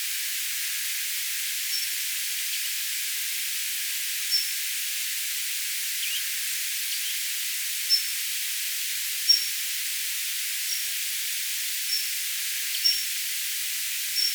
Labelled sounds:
Daurian Redstart (Phoenicurus auroreus)
- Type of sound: call